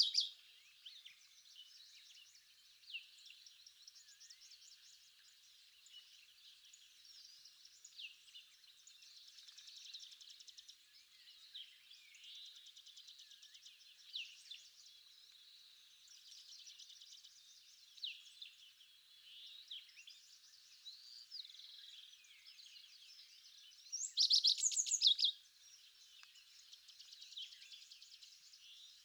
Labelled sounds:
Oaxaca Sparrow (Aimophila notosticta)
- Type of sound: song